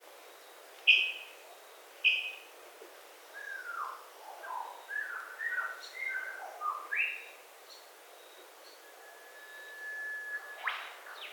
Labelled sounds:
Albert's Lyrebird (Menura alberti)
- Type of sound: song
- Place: O'Reilly, Scenic Rim Regional, Queensland, Australia
- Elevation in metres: 1100
- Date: 2017-01-12 07:30
- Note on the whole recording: Various song phrases including mimicry of Australian King Parrot, Satin Bowerbird and Laughing Kookaburra along with clicks and mechanical noises. Sequence increases in volume